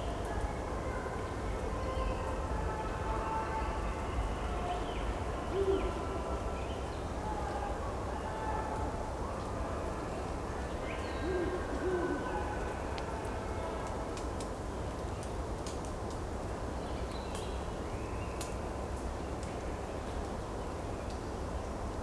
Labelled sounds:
Ural Owl (Strix uralensis)